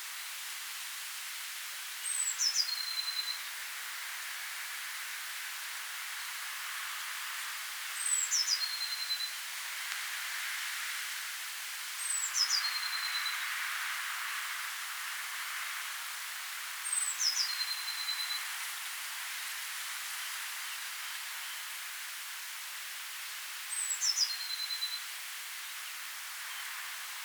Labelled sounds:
Eurasian Blue Tit (Cyanistes caeruleus)
- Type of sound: song